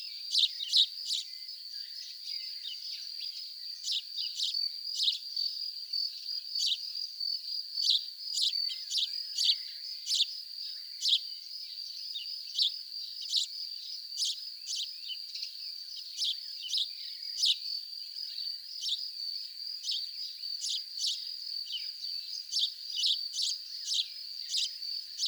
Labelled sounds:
House Sparrow (Passer domesticus)
- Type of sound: call
- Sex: male
- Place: San Pablo Etla, Oaxaca, Mexico
- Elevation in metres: 1600
- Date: 2023-06-03 18:32
- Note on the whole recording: severals birds in electric post